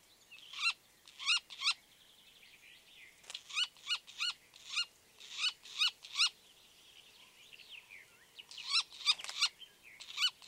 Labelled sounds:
Red-backed Shrike (Lanius collurio)